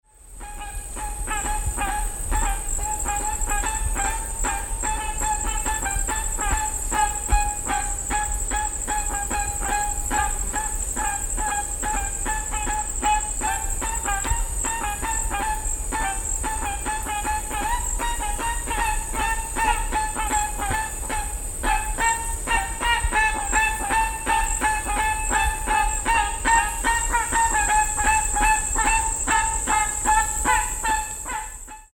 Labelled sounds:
Crested Guan (Penelope purpurascens)
- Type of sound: alarm call
- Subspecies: aequatorialis
- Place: Esmeraldas: Playa de Oro, village and vicinity, Río Santiago, Ecuador
- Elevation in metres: 300
- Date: 1997-06-21